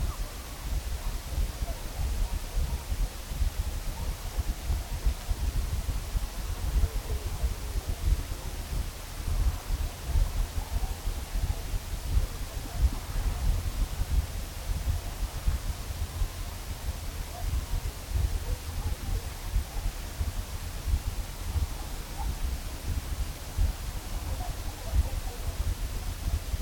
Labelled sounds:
Common Quail (Coturnix coturnix)